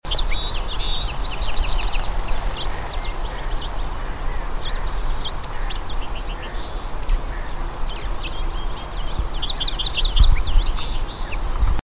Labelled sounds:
White-crowned Sparrow (Zonotrichia leucophrys)
- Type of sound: flight call
- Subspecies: pugetensis
- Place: Island View Beach Regional Park, Central Saanich, Vancouver Island, BC, Canada
- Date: 2012-07-19 08:00
- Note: calls given in flight Recorded on a Marantz PMD661 recorder using a Sennheiser ME66 microphone